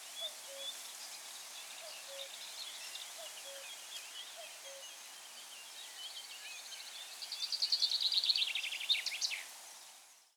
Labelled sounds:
Common Chaffinch (Fringilla coelebs)
- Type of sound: song